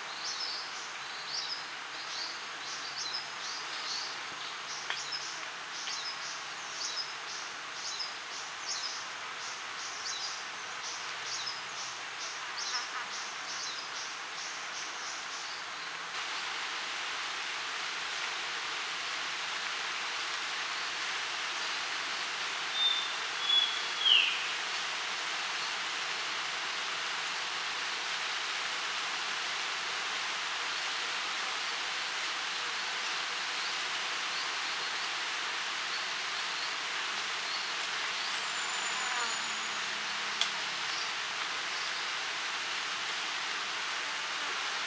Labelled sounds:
Black-winged Cuckooshrike (Lalage melaschistos)
- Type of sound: song